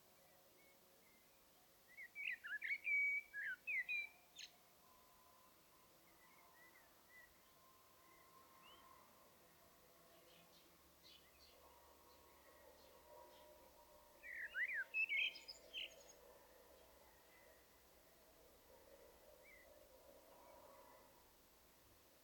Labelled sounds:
Common Blackbird (Turdus merula)
- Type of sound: song